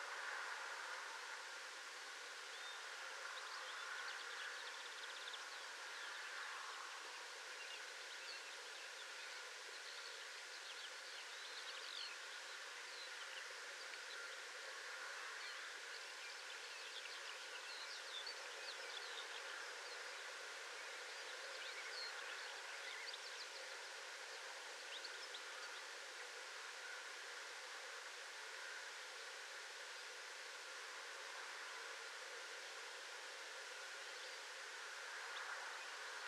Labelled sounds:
Common Quail (Coturnix coturnix)
- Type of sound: song